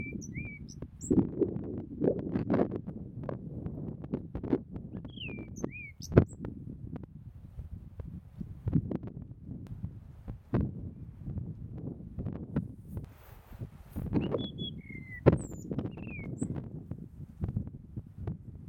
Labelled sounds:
Abyssinian Ground Thrush (Geokichla piaggiae)
- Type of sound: song
- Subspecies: kilimensis
- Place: Aberdare National Park, Kenya
- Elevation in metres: 3000
- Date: 2023-04-15 14:30